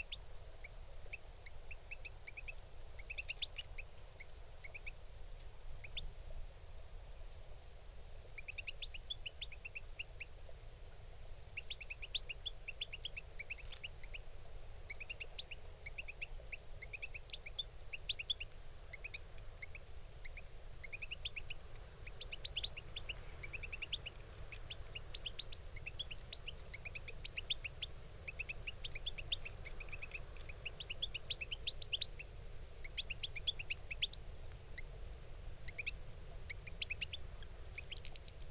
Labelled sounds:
European Goldfinch (Carduelis carduelis)